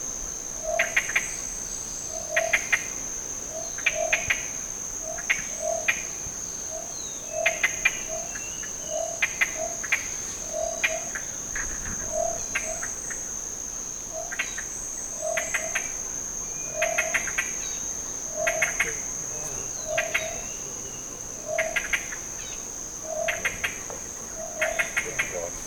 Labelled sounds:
Braun's Bushshrike (Laniarius brauni)
- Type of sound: call, song
- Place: Quitende (near Dombe-ia-Gola), Quitexe, Uíge, Angola
- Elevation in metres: 850
- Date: 2023-08-04 16:00